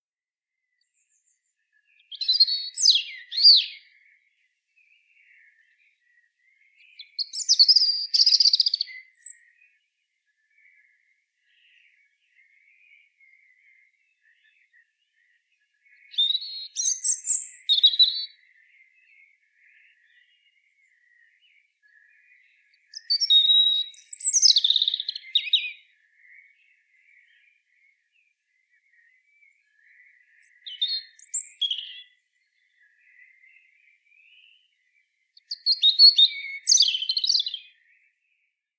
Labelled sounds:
European Robin (Erithacus rubecula)
- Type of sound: song
- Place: Essen-Werden, Ruhrgebiet, Nordrhein-Westfalen, Germany
- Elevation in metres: 90
- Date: 2016-07-22 05:03